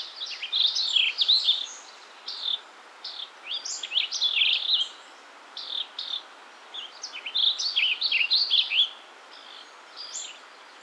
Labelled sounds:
Warbling Vireo (Vireo gilvus)
- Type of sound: song